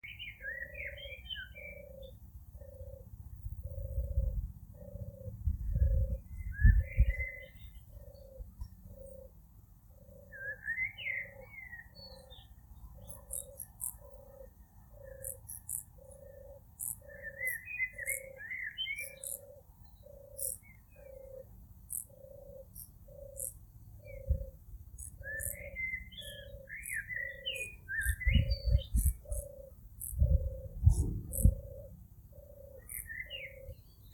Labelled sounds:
European Turtle Dove (Streptopelia turtur)
- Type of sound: song
- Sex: male
- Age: adult
- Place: Arrondissement de Villefranche-sur-Saône (near Les Chères), Rhône, Auvergne-Rhône-Alpes, France
- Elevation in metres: 200
- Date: 2023-06-23 11:30
- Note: Chanteur dissimulé dans une épaisse haie arborée